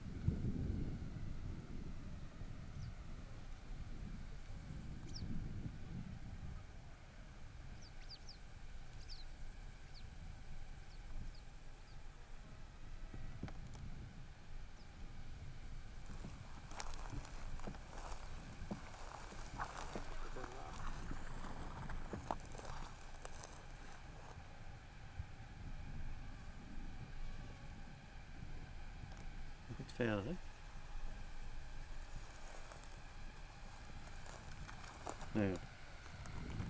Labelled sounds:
Platycleis affinis
- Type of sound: calling song
- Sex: male
- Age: adult
- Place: Constanta, Histria, coastal plain, 2012-09-09 loc.4, Romania
- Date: 2012-09-09 05:37